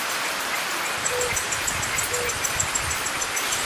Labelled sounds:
Blue Ground Dove (Claravis pretiosa)
- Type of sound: song
- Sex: male
- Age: adult
- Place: Taquaral - Serra do Brandão - Lado leste, Brazil
- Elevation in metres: 900
- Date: 2022-02-06 10:51